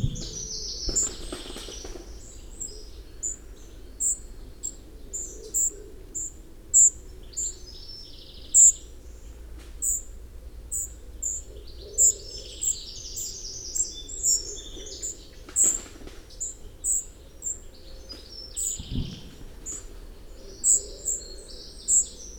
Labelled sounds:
Spotted Flycatcher (Muscicapa striata)
- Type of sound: call